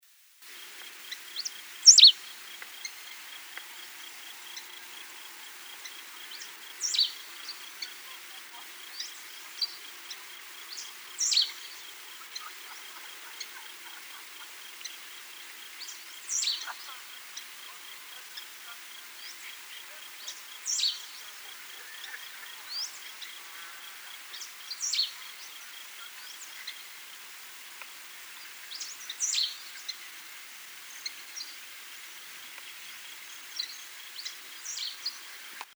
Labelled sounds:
Serra Finch (Embernagra longicauda)
- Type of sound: song
- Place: Morro do Pai Inácio, Chapada Diamantina, Bahia, Brazil
- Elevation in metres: 1100
- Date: 1999-05-07 17:10